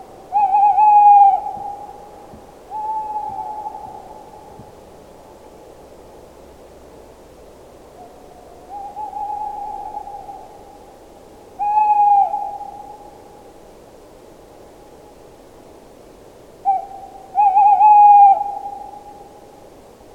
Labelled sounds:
Tawny Owl (Strix aluco)